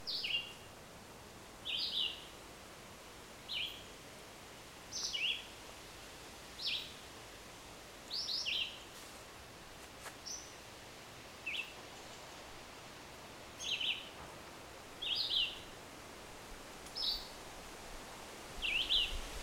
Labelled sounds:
Red-eyed Vireo (Vireo olivaceus)
- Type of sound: song
- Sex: male
- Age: adult
- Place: Riverside Park (near Saint Paul Park), Washington County, Minnesota, United States
- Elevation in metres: 220
- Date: 2020-06-01 11:00
- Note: No filtering. Mature forest along the Mississippi River